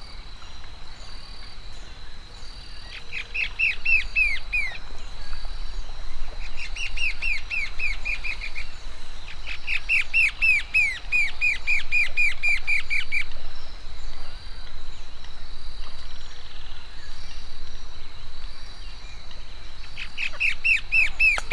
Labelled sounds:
Silvery-flanked Antwren (Myrmotherula luctuosa)